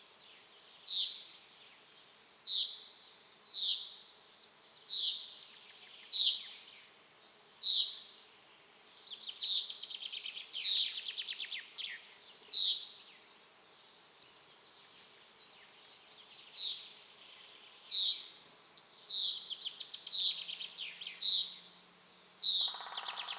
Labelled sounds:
Common Chaffinch (Fringilla coelebs)
- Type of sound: call